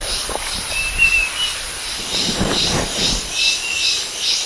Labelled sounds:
Large Niltava (Niltava grandis)
- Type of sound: song
- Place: Fraser's Hill, Pahang, Malaysia
- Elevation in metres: 1200
- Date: 2014-07-25 15:30